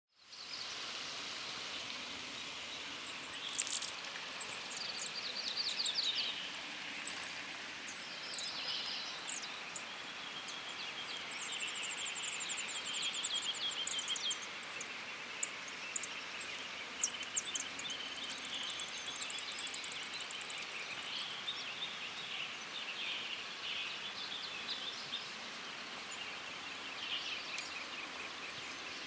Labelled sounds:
Chipping Sparrow (Spizella passerina)
- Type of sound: call
- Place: Grand Teton National Park, Lupine Meadows Trail, Teton County, Wyoming, United States
- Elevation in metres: 2100
- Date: 2015-06-02 10:12
- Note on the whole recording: interactions, about four present, didn't seem hostile